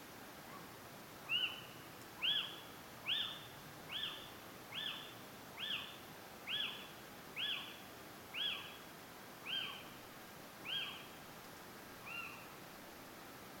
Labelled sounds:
Little Owl (Athene noctua)
- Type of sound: call
- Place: Camp de Túria (near Náquera), Valencia, Comunidad Valenciana, Spain
- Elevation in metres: 200
- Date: 2020-10-31 02:30